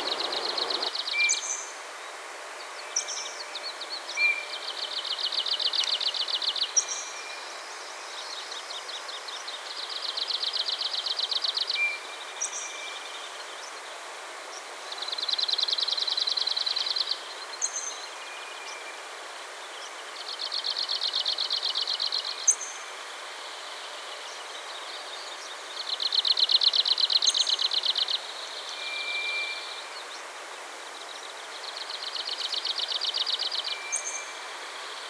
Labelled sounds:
Eurasian Bullfinch (Pyrrhula pyrrhula)
- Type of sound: call